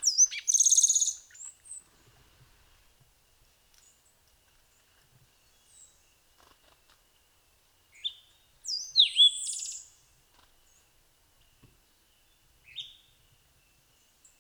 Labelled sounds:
Collared Towhee (Pipilo ocai)
- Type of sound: song